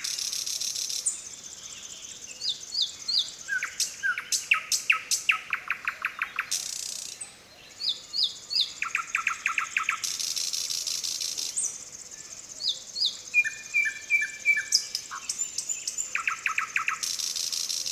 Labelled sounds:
Thrush Nightingale (Luscinia luscinia)
- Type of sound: song